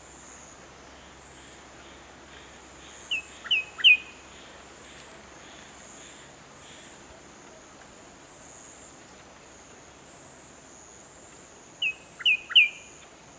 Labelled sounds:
Northern Cardinal (Cardinalis cardinalis)
- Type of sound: song